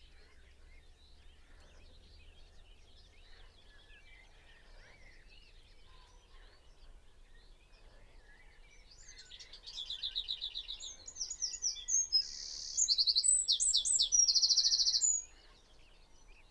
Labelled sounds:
Lesser Whitethroat (Curruca curruca)
- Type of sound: song